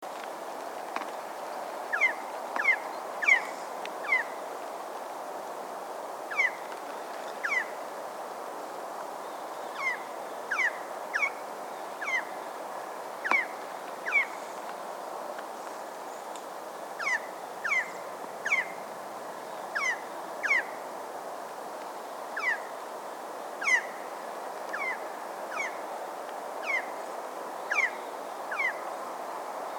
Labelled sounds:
Spotted Nutcracker (Nucifraga caryocatactes)
- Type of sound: call
- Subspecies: macrorhynchos
- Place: Ongudaysky District, Altay, Russian Federation
- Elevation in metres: 2000
- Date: 2013-06-29